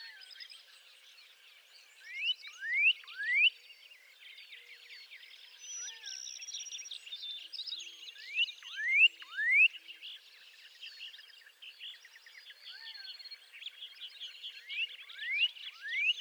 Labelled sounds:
Pyrrhuloxia (Cardinalis sinuatus)
- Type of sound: song